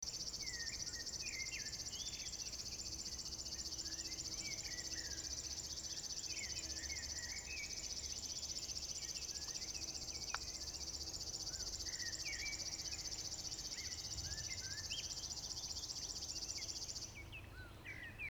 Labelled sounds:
River Warbler (Locustella fluviatilis)
- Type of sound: Song
- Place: Połczyn Zdrój, Western Pomerania, Poland
- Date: 2010-05-14 18:00
- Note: A very fast atypical song